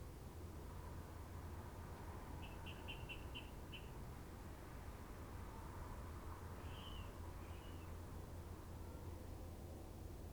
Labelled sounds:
Water Rail (Rallus aquaticus)
- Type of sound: nocturnal flight call
- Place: Otegem, Belgium
- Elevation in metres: 30
- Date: 2024-04-12 03:55
- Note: two types of NFC